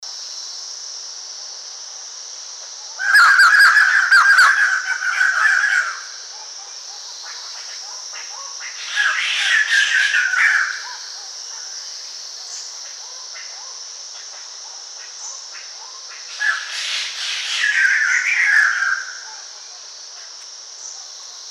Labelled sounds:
White-crested Laughingthrush (Garrulax leucolophus)
- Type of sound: song
- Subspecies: leucolophus
- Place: Yongkala side-valley, Bhutan
- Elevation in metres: 1500
- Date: 2019-11-13 11:22
- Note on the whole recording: Some type of communal calling or communal song